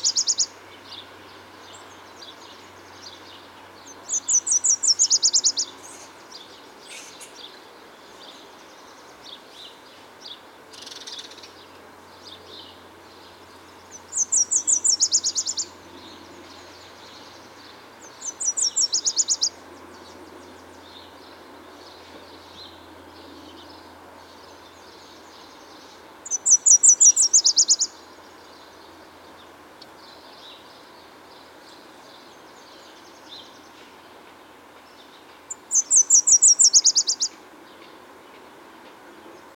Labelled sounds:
Nashville Warbler (Leiothlypis ruficapilla)
- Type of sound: song